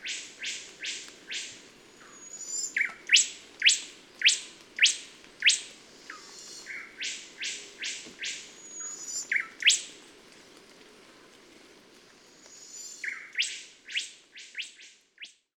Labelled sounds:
Regent Whistler (Pachycephala schlegelii)
- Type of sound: song